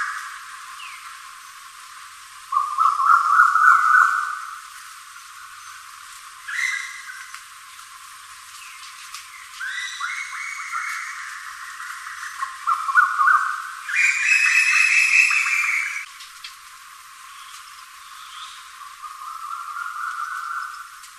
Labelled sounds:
Asian Koel (Eudynamys scolopaceus)